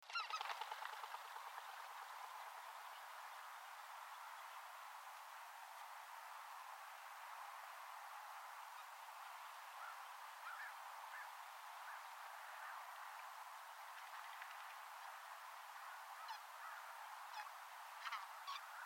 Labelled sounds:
Greater White-fronted Goose (Anser albifrons)
- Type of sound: call
- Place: Philomath Sewage Ponds, Philomath, Benton County, Oregon, United States
- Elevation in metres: 80
- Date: 2020-10-09 15:31